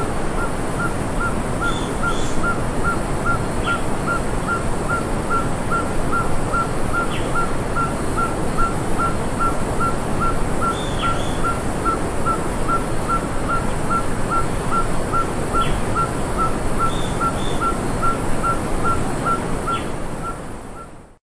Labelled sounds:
Ferruginous Pygmy Owl (Glaucidium brasilianum)
- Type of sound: song